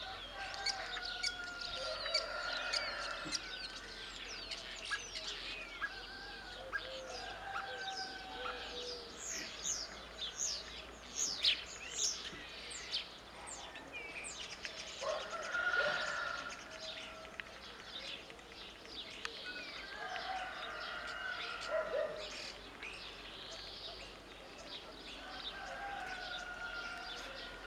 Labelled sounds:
Common Starling (Sturnus vulgaris)
- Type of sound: song